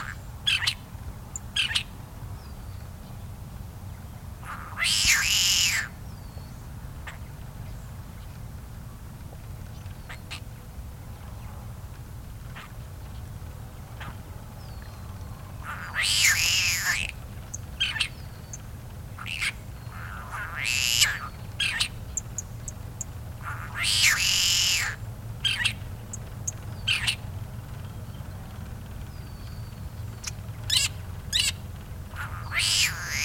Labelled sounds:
Tricolored Blackbird (Agelaius tricolor)
- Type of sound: song